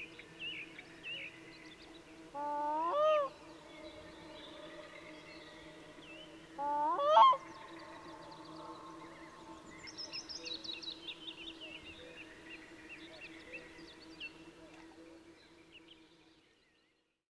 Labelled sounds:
Black-throated Loon (Gavia arctica)
- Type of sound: call